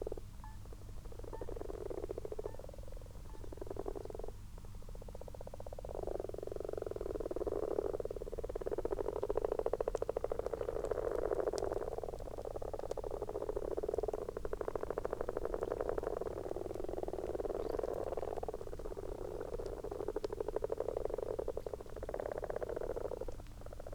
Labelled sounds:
Common Frog (Rana temporaria)
- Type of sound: advertisement call